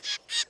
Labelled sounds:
Eurasian Reed Warbler (Acrocephalus scirpaceus)
- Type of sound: agonistic call, alarm call, bird in hand
- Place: Gif-sur-Yvette, Essonne, Île-de-France, France
- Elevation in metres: 70
- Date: 2020-05-27 05:30
- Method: field recording, in the hand